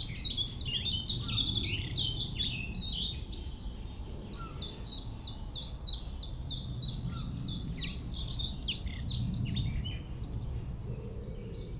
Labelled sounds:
Common Chiffchaff (Phylloscopus collybita)
- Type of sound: song